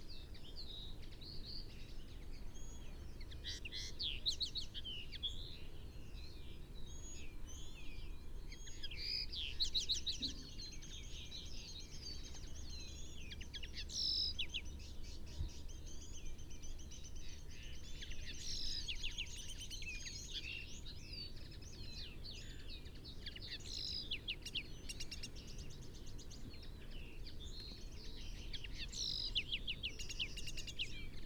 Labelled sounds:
Common Linnet (Linaria cannabina)